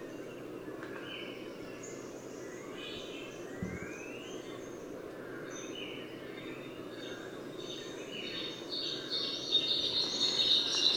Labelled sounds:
Brown-backed Solitaire (Myadestes occidentalis)
- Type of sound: song